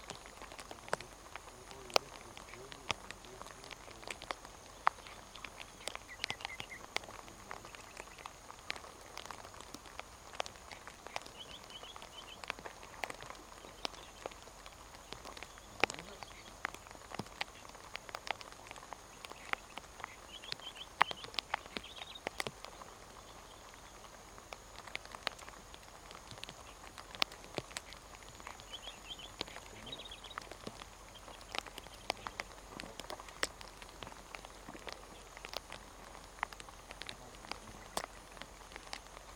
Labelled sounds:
Australian Reed Warbler (Acrocephalus australis)